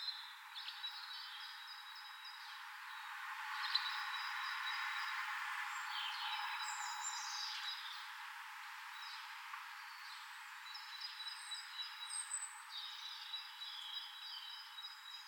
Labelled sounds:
Great Tit (Parus major)
- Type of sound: call